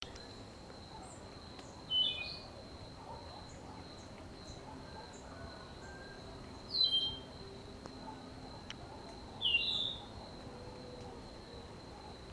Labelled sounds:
Andean Solitaire (Myadestes ralloides)
- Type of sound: song
- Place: Reserva La Montaña Aula Manzanillo, Colombia
- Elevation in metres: 2100
- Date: 2017-09-19 08:30